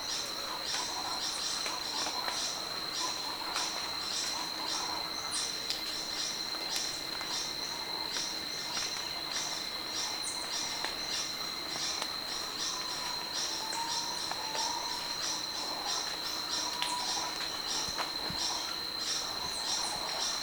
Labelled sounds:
Rufous-vented Chachalaca (Ortalis ruficauda)
- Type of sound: song
- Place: Bosque La Meseta, Vereda San José de Suaita, Suaita, Santander, Colombia
- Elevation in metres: 1800
- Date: 2014-07-02 10:55
- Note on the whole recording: Reference: 1796